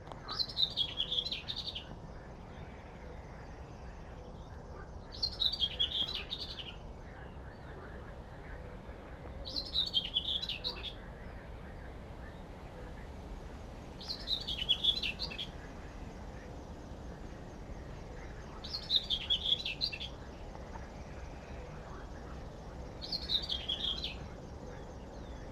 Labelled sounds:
Common Whitethroat (Curruca communis)
- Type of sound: song
- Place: Mykolaivs'kyi district, Lviv Oblast, Ukraine
- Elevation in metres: 240
- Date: 2021-06-06 10:30